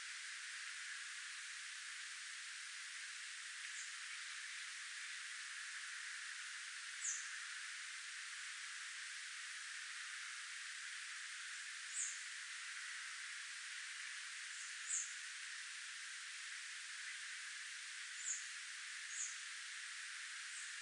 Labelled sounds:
Hawfinch (Coccothraustes coccothraustes)
- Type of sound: call